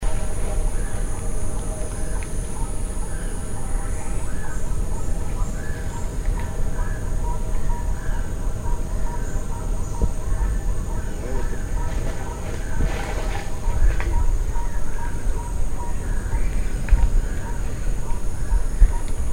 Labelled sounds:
Baudo Guan (Penelope ortoni)
- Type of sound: drumming, song
- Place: Bahía Solano, Choco, Colombia
- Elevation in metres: 20
- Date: 2012-11-22 08:30